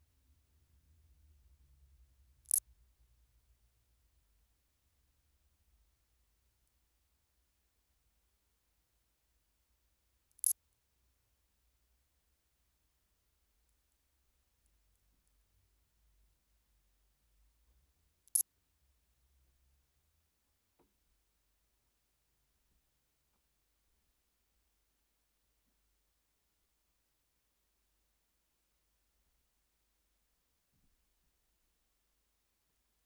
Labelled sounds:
Corsican Saddle Bush-cricket (Corsteropleurus chopardi)
- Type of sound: calling song